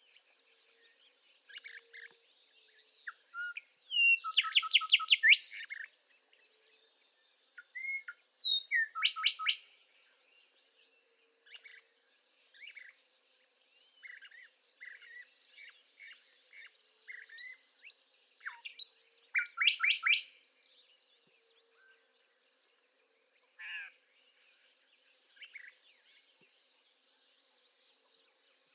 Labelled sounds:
Sinaloa Wren (Thryophilus sinaloa)
- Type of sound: song